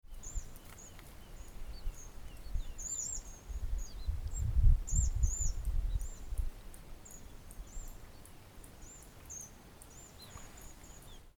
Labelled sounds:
Yellow-bellied Waxbill (Coccopygia quartinia)
- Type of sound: call
- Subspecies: stuartirwini
- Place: Zomba plateau, Malawi
- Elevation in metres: 1700
- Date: 2009-04-26 10:30